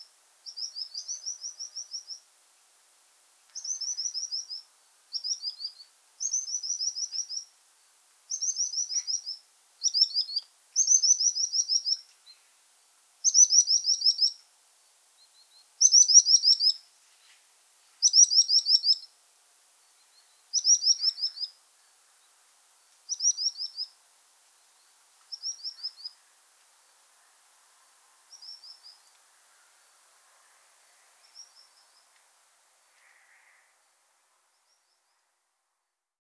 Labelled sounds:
Common Sandpiper (Actitis hypoleucos)
- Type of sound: nocturnal flight call